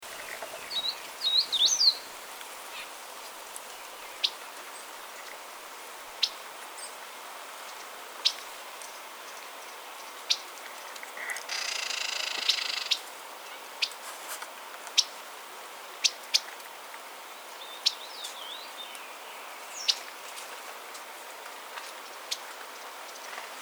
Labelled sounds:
Red-breasted Chat (Granatellus venustus)
- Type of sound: call, song
- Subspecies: venustus
- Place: Cañon del Sumidero, Chiapas, Mexico
- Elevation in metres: 1200
- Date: 2015-03-21 16:25
- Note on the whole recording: Probably same bird as XC260246, XC260247, XC260250)